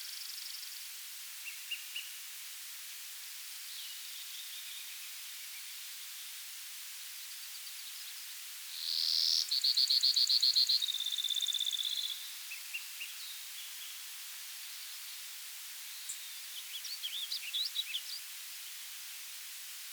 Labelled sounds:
Brewer's Sparrow (Spizella breweri)
- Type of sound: song
- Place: Military Crossing East, Chiloquin, Klamath County, Oregon, United States
- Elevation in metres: 1400
- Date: 2021-06-01 17:38